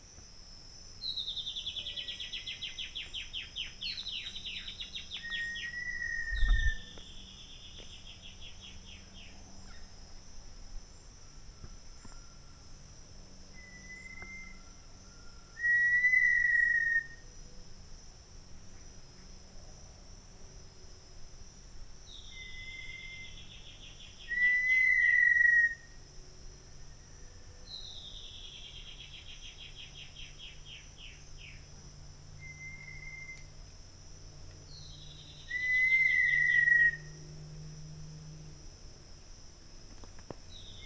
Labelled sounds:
Little Tinamou (Crypturellus soui)
- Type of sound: song
- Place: San Francisco Nature Reserve, Torti, Panama
- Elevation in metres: 320
- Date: 2017-02-21 18:29
- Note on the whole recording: Closest tinamou was singing from brush alongside the road. It was almost dark